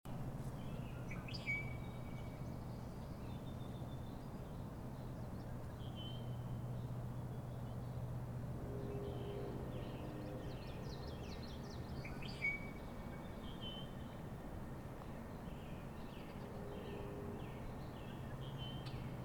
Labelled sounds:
Red-winged Blackbird (Agelaius phoeniceus)
- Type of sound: song
- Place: Thacker Regional Park (near Hope), Fraser Valley, British Columbia, Canada
- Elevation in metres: 60
- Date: 2020-05-02 18:00